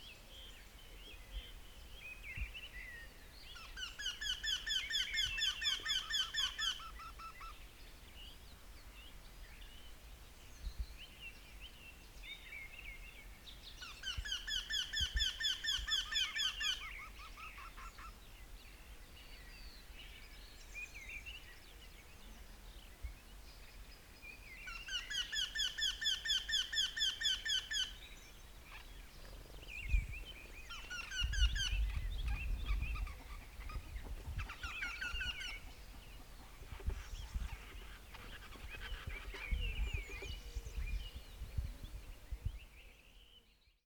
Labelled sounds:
Eurasian Wryneck (Jynx torquilla)